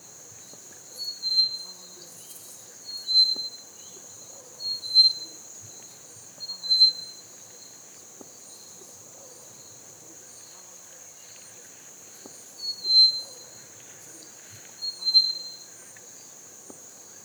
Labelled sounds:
Jameson's Wattle-eye (Platysteira jamesoni)